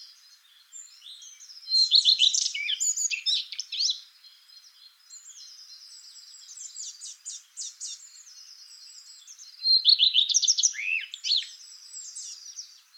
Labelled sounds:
Common Redstart (Phoenicurus phoenicurus)
- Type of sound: song